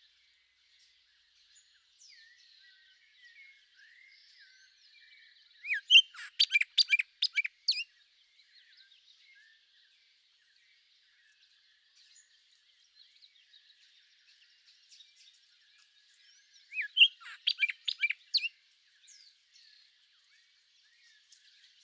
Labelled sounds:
Blue Mockingbird (Melanotis caerulescens)